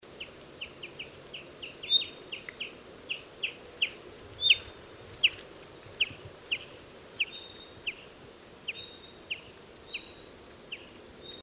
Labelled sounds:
Common Chaffinch (Fringilla coelebs)
- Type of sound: flight call
- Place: Navàs, El Bages, Catalunya, Spain
- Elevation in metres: 550
- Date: 2023-04-16 10:00